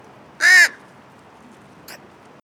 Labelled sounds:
Carrion Crow (Corvus corone)
- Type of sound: call
- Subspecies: corone
- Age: juvenile
- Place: Jardin des Plantes, Paris, Paris, Île-de-France, France
- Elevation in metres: 40
- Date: 2019-12-14 16:30
- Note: G116 (1cy) cawing and sneezing. See also XC511981 Distance: <2m Equipment: Tascam DR-100mkIII + Sennheiser ME66/K6 + Rycote Super Softie Edits: none